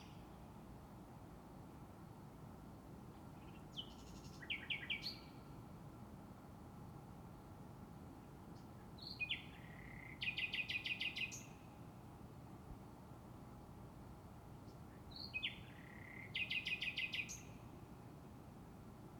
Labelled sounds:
Common Nightingale (Luscinia megarhynchos)
- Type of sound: song